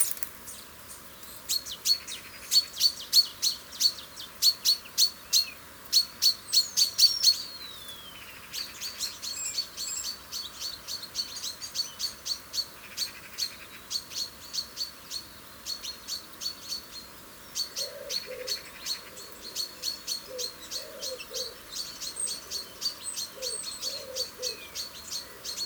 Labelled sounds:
Common Chaffinch (Fringilla coelebs)